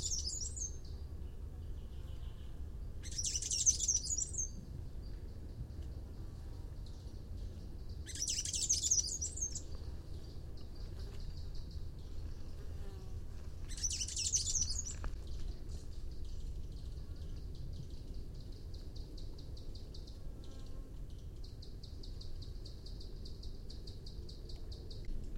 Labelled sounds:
Cinnamon-bellied Flowerpiercer (Diglossa baritula)
- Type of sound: song